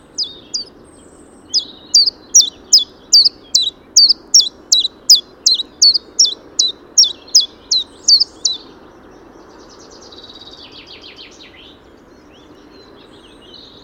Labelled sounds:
Common Chiffchaff (Phylloscopus collybita)
- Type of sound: song
- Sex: male
- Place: Wassenaar, Wassenaar, Zuid-Holland, Netherlands
- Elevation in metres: 10
- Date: 2020-05-22 06:29